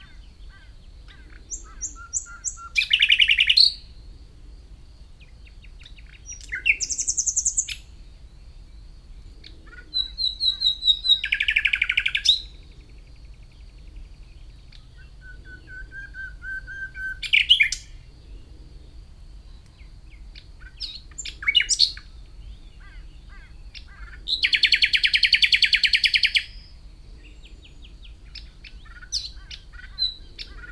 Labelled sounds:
Common Nightingale (Luscinia megarhynchos)
- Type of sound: song
- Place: Devínske jazero, Bezedné, Slovakia
- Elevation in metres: 138
- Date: 2012-05-06 8:04